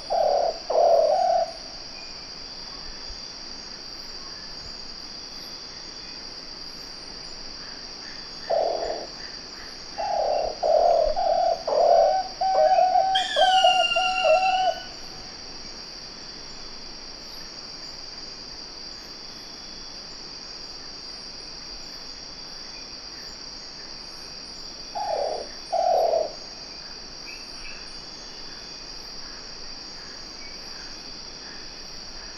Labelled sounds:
West Solomons Owl (Athene jacquinoti)
- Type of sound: song